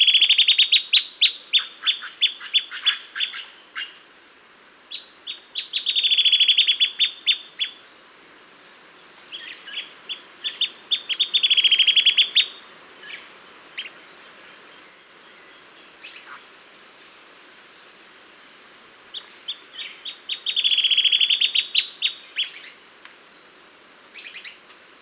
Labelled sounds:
Lesser Woodcreeper (Xiphorhynchus fuscus)
- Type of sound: song